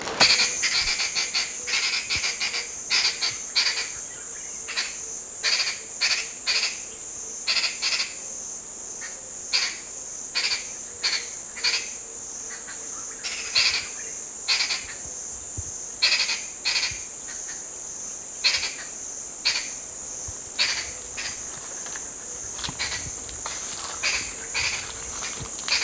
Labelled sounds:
Blackcap Babbler (Turdoides reinwardtii)
- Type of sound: song
- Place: Ngaoundaba Ranch, Cameroon
- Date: 1999-02-09